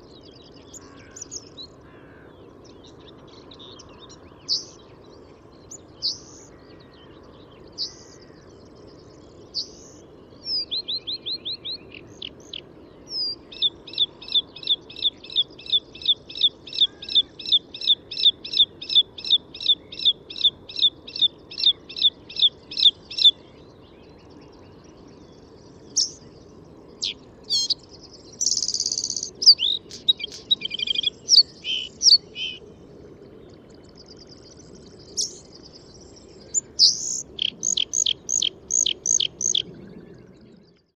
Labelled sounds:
Bluethroat (Luscinia svecica)
- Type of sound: song